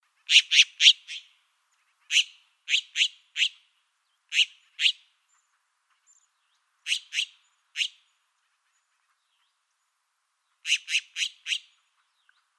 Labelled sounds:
Mexican Jay (Aphelocoma wollweberi)
- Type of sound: call
- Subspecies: couchii
- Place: Pinnacles Trail, Big Bend NP, Brewster Co. TX, United States
- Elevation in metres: 1600
- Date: 2015-03-26 09:00